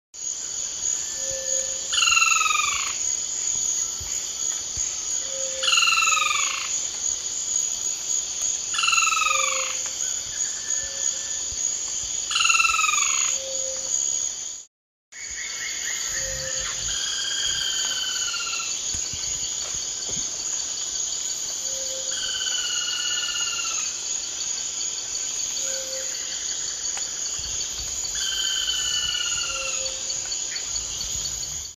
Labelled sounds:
Olive-backed Foliage-gleaner (Automolus infuscatus)
- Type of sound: song
- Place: crique Limonade amont, Saül, French Guiana
- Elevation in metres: 210
- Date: 2008-02-25 07:00
- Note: two sequences from the same individual, showing variation in pitch